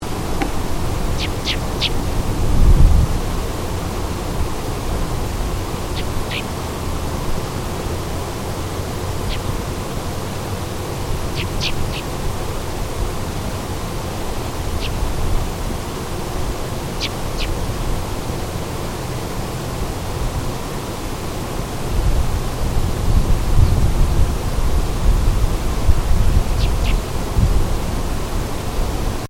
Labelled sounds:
Island Thrush (Turdus poliocephalus)
- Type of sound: call
- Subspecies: versteegi
- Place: Grasberg, Freeport, Snow Mts, Papua, Indonesia
- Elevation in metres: 3925
- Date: 2000-08-05 08:20